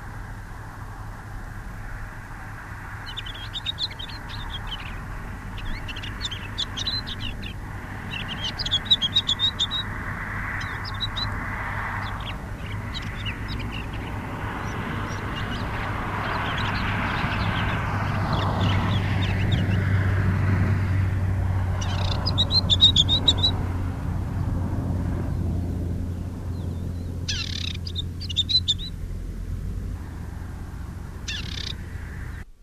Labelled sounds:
Asian Desert Warbler (Curruca nana)